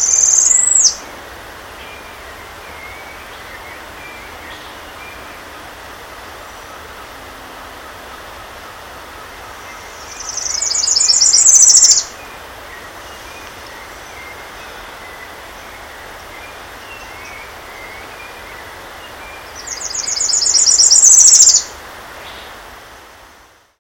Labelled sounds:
Tropical Parula (Setophaga pitiayumi)